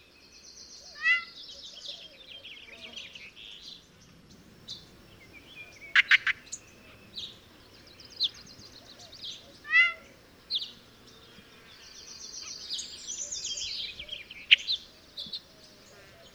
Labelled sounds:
Yellow-breasted Chat (Icteria virens)